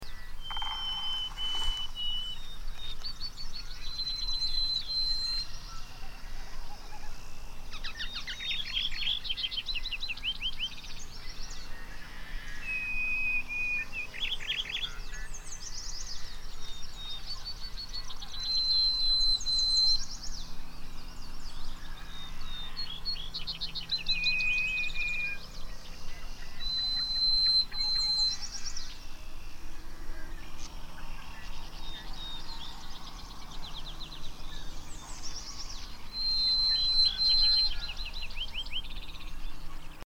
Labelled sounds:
Harris's Sparrow (Zonotrichia querula)
- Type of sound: call, song
- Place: 3 km south of Fishing Lake, Saskatchewan, Canada
- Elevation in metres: 550
- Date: 2013-05-19 08:30